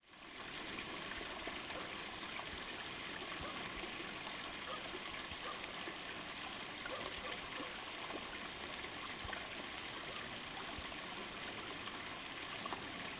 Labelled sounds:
Dunnock (Prunella modularis)
- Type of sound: call
- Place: Milhars, Tarn, Occitanie, France
- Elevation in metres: 170
- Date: 2016-12-18 15:35